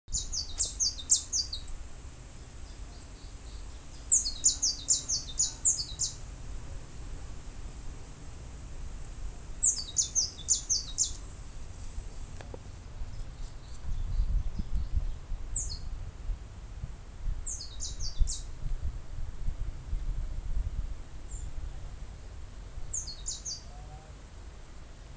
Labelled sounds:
African Blue Tit (Cyanistes teneriffae)
- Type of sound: song
- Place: Plaza de España (near Santa Cruz de Tenerife), Santa Cruz de Tenerife, Canarias, Spain
- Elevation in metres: 10
- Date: 2023-03-20 11:00
- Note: Urban environment